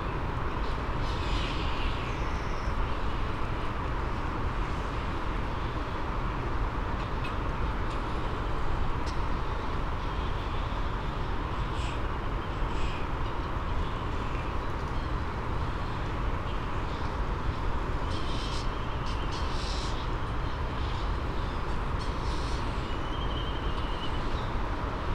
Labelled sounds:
Bonin Petrel (Pterodroma hypoleuca)